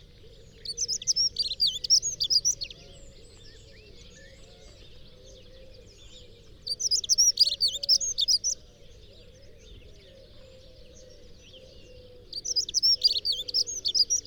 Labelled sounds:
Dunnock (Prunella modularis)
- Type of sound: song